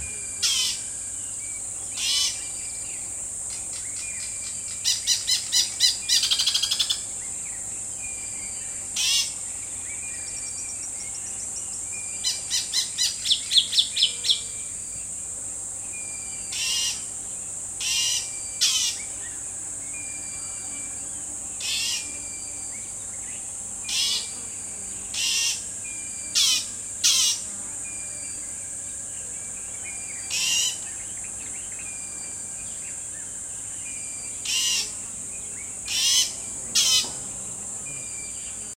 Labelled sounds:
Fork-tailed Drongo (Dicrurus adsimilis)
- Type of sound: song